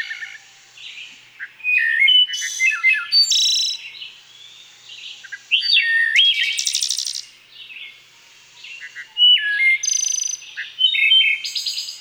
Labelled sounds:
Wood Thrush (Hylocichla mustelina)
- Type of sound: dawn song